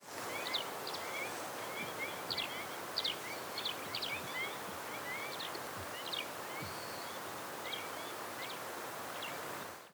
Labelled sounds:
Eurasian Skylark (Alauda arvensis)
- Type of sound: flight call
- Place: Salinas Forte do Rato, Tavira, Faro District, Portugal
- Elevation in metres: 0
- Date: 2022-01-24 17:36